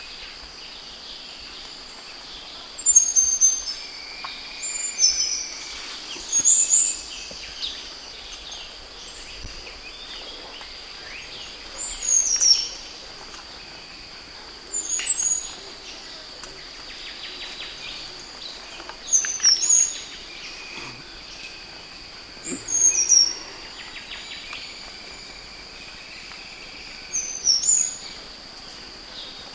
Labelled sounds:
Damar Flycatcher (Ficedula henrici)
- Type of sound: song
- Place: Damar Island, Southwest Maluku, Indonesia
- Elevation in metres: 320
- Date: 2014-10-16 08:00